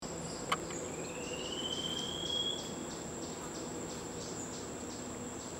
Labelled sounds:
Trilling Gnatwren (Ramphocaenus melanurus)
- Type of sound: call
- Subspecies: rufiventris
- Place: Carara National Park, Puntarenas Province, Costa Rica
- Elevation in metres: 20
- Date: 2015-02-16 15:30
- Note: Heard along the river trail near the tops of some trees about 30 feet up